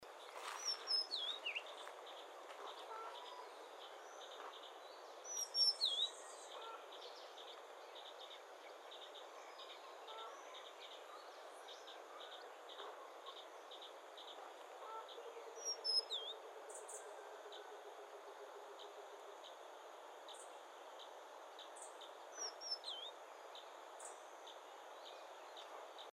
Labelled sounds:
Madagascar Magpie-Robin (Copsychus albospecularis)
- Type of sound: song
- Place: Centr'est Hotel, Ranomafana NP, Fianarantsoa Prov., Madagascar
- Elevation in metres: 680
- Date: 2007-11-20 05:30
- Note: Simple song type from male